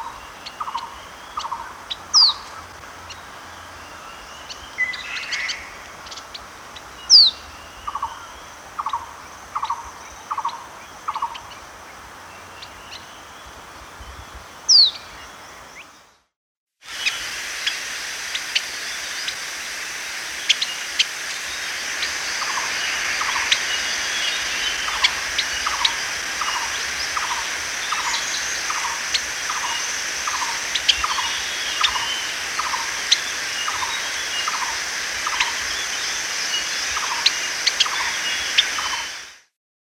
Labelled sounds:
Striated Yuhina (Staphida castaniceps)